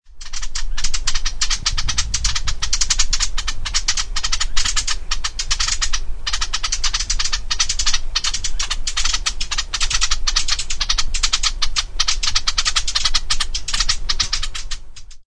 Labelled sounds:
Peruvian Wren (Cinnycerthia peruana)
- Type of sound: call
- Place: Bosque Shollet, Pasco, Peru
- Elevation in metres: 2400
- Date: 2010-07-20 9:55
- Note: After squeaking. ID by range: at least 6 birds seen well, NONE had any white on face!